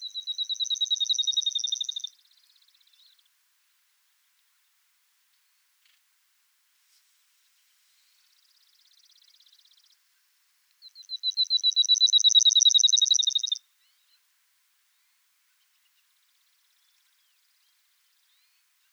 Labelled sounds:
Brewer's Sparrow (Spizella breweri)
- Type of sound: song